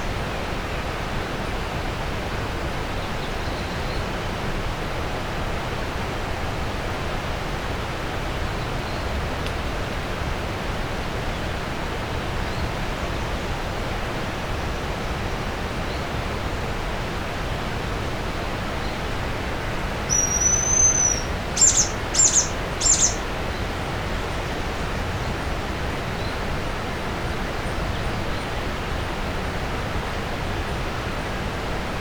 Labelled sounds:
Maroon-belted Chat-Tyrant (Ochthoeca thoracica)
- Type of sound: song